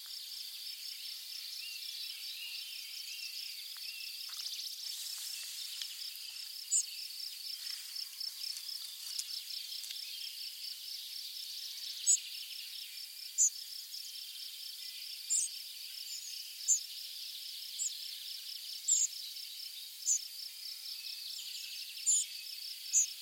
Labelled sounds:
Spotted Flycatcher (Muscicapa striata)